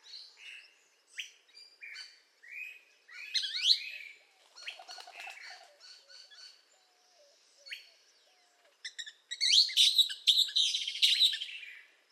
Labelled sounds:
Thick-billed Kingbird (Tyrannus crassirostris)
- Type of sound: call